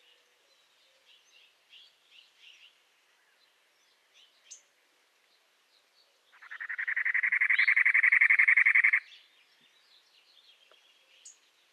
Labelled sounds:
Cactus Wren (Campylorhynchus brunneicapillus)
- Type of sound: song